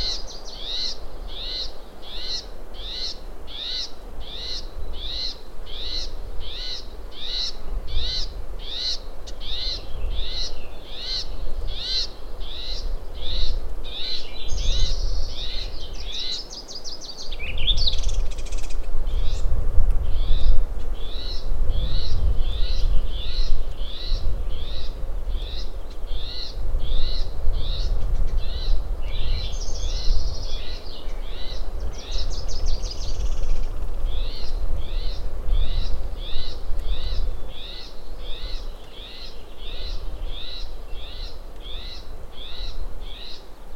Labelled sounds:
Warbling Vireo (Vireo gilvus)
- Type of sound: call